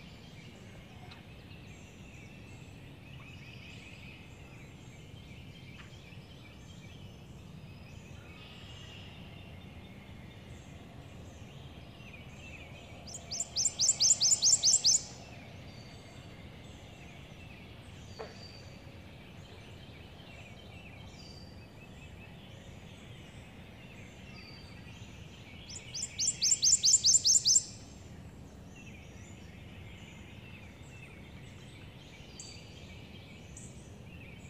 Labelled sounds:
Prothonotary Warbler (Protonotaria citrea)
- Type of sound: song